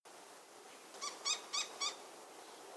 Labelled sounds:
Gila Woodpecker (Melanerpes uropygialis)
- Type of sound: call
- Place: Lower Sabino Creek, Pima Co. Arizona, United States
- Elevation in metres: 800
- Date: 2013-12-05 10:30